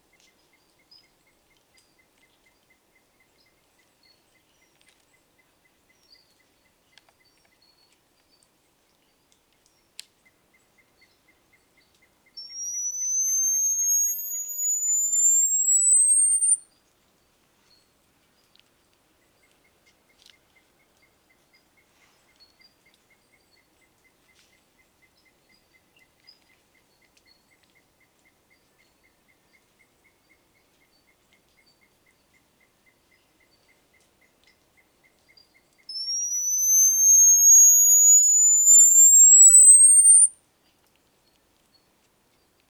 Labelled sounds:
Barred Fruiteater (Pipreola arcuata)
- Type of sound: song